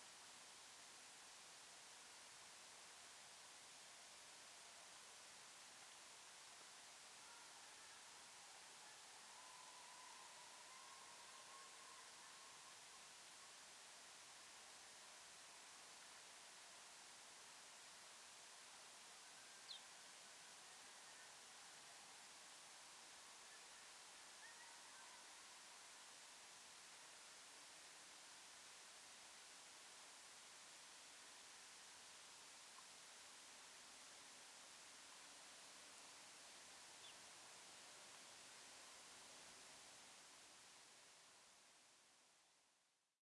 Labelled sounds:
Lapland Longspur (Calcarius lapponicus)
- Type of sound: nocturnal flight call